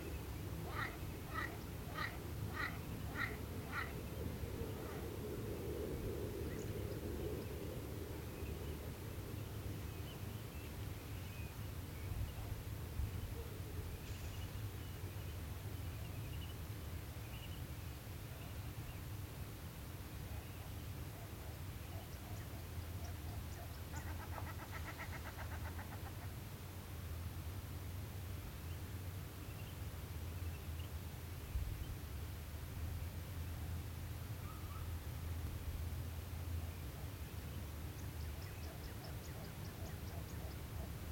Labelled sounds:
Common Shelduck (Tadorna tadorna)
- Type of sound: alarm call, song
- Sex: male
- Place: Oriental (near Fortuna), Murcia, Región de Murcia, Spain
- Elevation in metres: 130
- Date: 2020-02-07 06:00